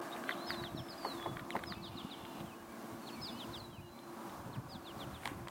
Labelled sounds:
American Goldfinch (Spinus tristis)
- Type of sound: call
- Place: Peterborough, Peterborough County, Ontario, Canada
- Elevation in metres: 220
- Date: 2015-06-29 20:00
- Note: Goldfinch calling